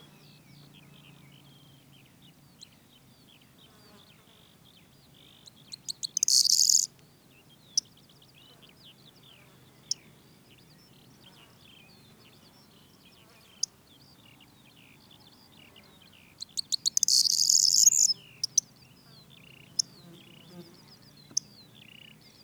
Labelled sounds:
Corn Bunting (Emberiza calandra)